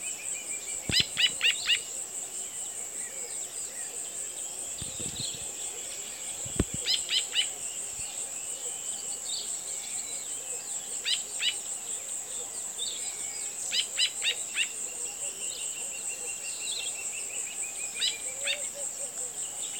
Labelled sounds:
Grey-backed Camaroptera (Camaroptera brevicaudata)
- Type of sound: masl approx call
- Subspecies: brevicaudata
- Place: Mole National Park, Ghana
- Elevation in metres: 150
- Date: 2021-11-03 06:30